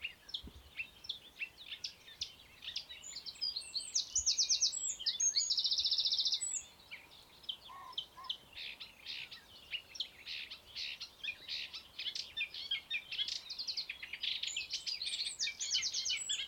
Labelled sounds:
Marsh Warbler (Acrocephalus palustris)
- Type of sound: song